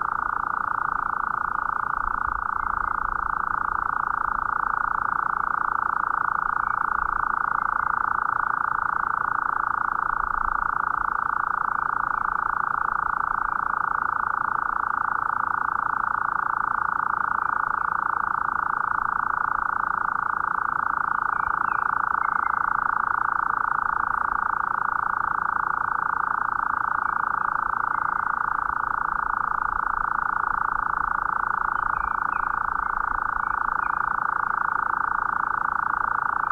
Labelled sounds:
Rufous-cheeked Nightjar (Caprimulgus rufigena)
- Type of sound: song